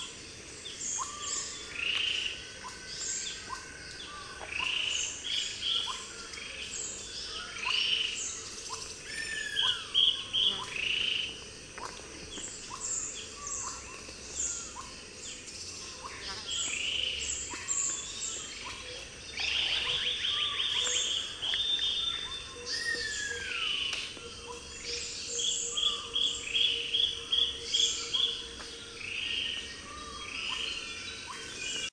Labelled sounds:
Plain Greenbul (Eurillas curvirostris)
- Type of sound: call